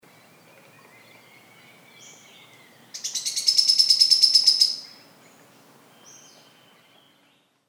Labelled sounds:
Buff-fronted Foliage-gleaner (Dendroma rufa)
- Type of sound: song
- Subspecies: riveti
- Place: Caraguatatuba, SP. Rio Mococa, Brazil
- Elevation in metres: 10
- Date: 2000-08-14 08:58
- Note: Lowland forest